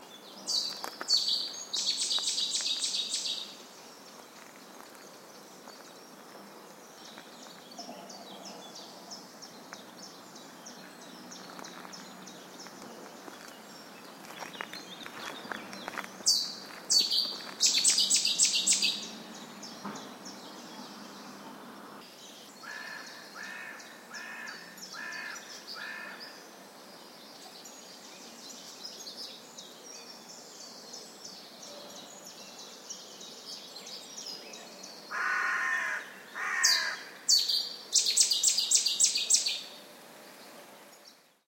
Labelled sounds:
Cetti's Warbler (Cettia cetti)
- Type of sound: song
- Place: Poitiers, Vienne, Poitou-Charentes, France
- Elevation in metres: 80
- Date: 2012-05-19 07:30